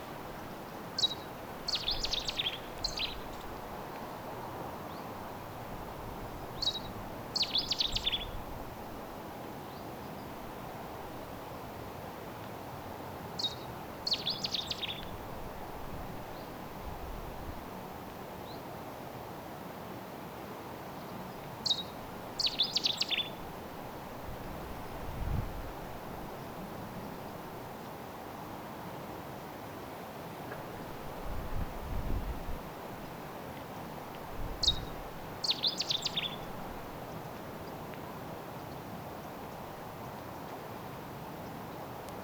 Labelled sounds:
Cetti's Warbler (Cettia cetti)
- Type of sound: song
- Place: 1st screen at Otmoor RSPB, Oxfordshire, England, United Kingdom
- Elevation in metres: 60
- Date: 2021-10-03 10:10
- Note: Singing while moving in a hedge, often perched in the open. Another bird was present. No edits, recorded using Olympus LS-P1